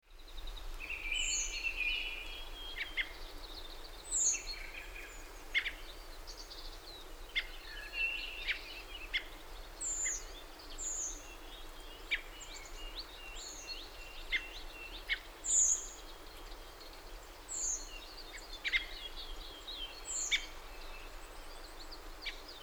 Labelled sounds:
Redwing (Turdus iliacus)
- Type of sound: call
- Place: Gmina Lipowiec Kościelny, mławski, mazowieckie, Poland
- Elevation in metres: 170
- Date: 2017-03-17 08:00